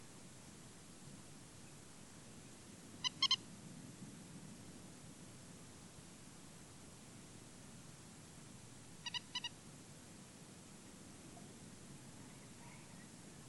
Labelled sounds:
Common Moorhen (Gallinula chloropus)
- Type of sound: nocturnal flight call
- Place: Tacumshin Lake (East End), County Wexford, Ireland
- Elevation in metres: 0
- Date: 2022-04-28 02:00